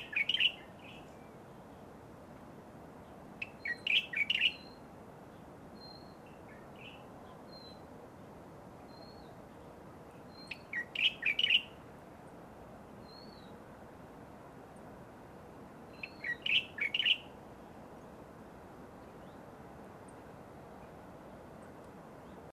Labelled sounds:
Light-vented Bulbul (Pycnonotus sinensis)